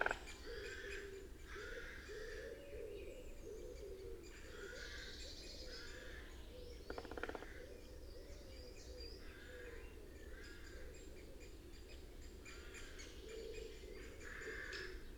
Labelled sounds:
Great Spotted Woodpecker (Dendrocopos major)